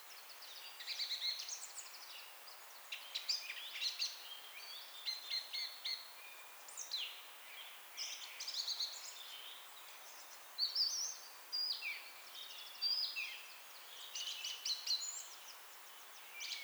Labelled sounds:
Song Thrush (Turdus philomelos)
- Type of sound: song